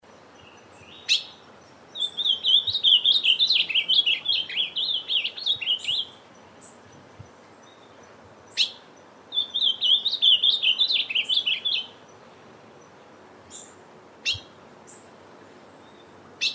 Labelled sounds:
Ultramarine Grosbeak (Cyanoloxia brissonii)
- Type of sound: call, song
- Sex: male
- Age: adult
- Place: Córrego Bebedouro, Patrocínio, Minas Gerais state, Brazil
- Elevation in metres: 1000
- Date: 2021-06-03 11:00